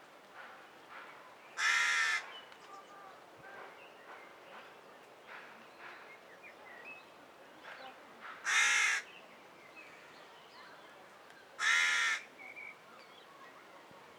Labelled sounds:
Carrion Crow (Corvus corone)
- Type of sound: begging call